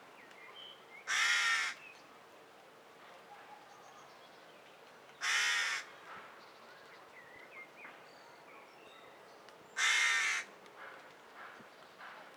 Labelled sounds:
Carrion Crow (Corvus corone)
- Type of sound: begging call
- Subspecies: corone
- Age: juvenile
- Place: Botanical school, Jardin des Plantes, Paris, Île-de-France, France
- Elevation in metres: 40
- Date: 2019-06-05 13:30
- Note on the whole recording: Fledgling begging from a tree. Background noises: rain, nearby public works Distance: <5m Equipment: Tascam DR-100mkIII + Sennheiser ME-66/K6 + Rycote Windjammer Edits: -6dB high-pass filter at 600Hz